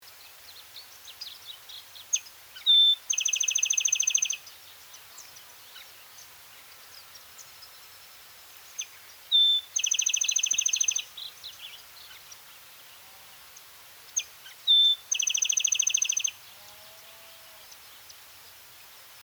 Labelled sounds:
Rufous-winged Sparrow (Peucaea carpalis)
- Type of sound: song
- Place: Proctor Rd, Pima County, Arizona, United States
- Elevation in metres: 1300
- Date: 2019-07-21 05:30
- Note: About 8m away in mesquite woodland